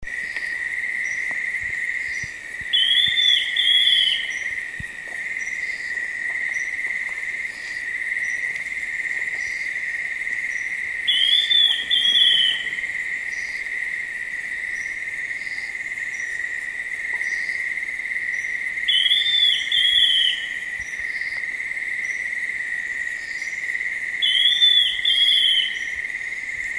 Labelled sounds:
Montane Nightjar (Caprimulgus poliocephalus)
- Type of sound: song
- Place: Nyungwe Forest, Rwanda
- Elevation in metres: 2000
- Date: 2010-06-20